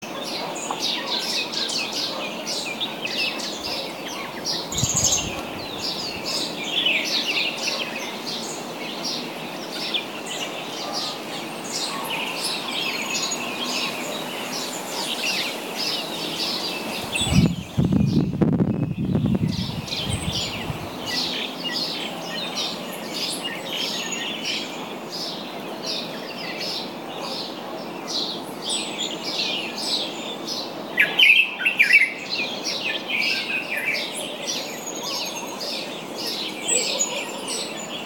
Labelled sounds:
House Sparrow (Passer domesticus)
- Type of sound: call, song
- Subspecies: rufidorsalis
- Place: Curepipe, Plaines Wilhems, Mauritius
- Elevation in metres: 600
- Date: 2014-08-22 10:00